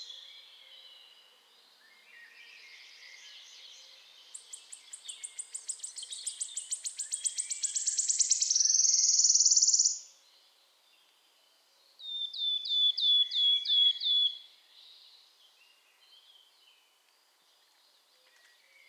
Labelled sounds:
Wood Warbler (Phylloscopus sibilatrix)
- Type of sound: song